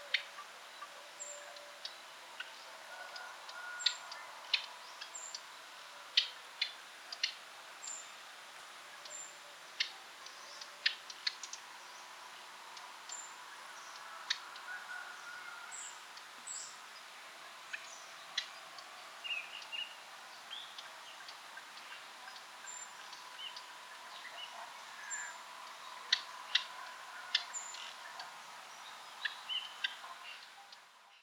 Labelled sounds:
Radde's Warbler (Phylloscopus schwarzi)
- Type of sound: call